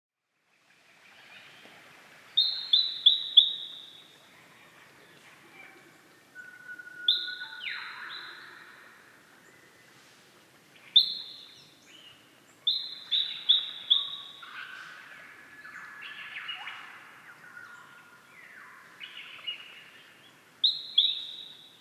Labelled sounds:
White-throated Treecreeper (Cormobates leucophaea)
- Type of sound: call
- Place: Mummel Gulf National Park, New South Wales, Australia
- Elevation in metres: 1200
- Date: 2020-06-25 08:30